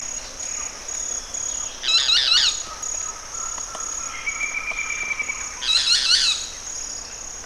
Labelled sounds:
Boat-billed Flycatcher (Megarynchus pitangua)
- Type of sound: call
- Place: Gran Sabana southern side, Bolivar, Venezuela
- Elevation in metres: 800
- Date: 2002-07-30 08:30
- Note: ID certainty 100%. (Archiv. tape 156 side A track 20 seq. A)